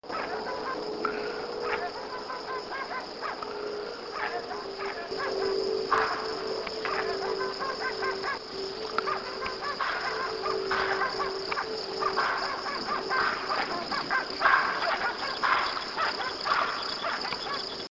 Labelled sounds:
Dusky-legged Guan (Penelope obscura)
- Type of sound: call
- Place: Fazenda Castanheiras (APA -Bororé - Colonia) São Paulo, SP, Brazil
- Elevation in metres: 760
- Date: 2009-05-26 17:35
- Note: five individuals perched at Cecropia sp